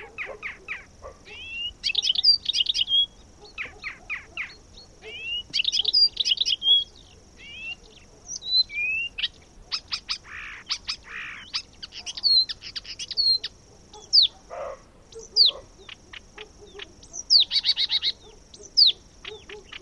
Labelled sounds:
Blyth's Reed Warbler (Acrocephalus dumetorum)
- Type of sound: song